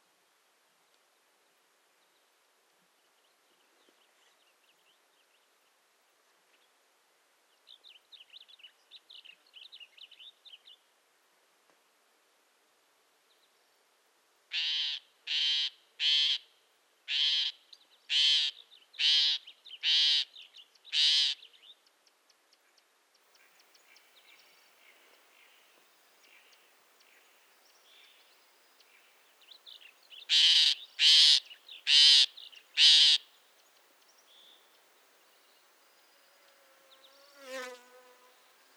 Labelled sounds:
Loggerhead Shrike (Lanius ludovicianus)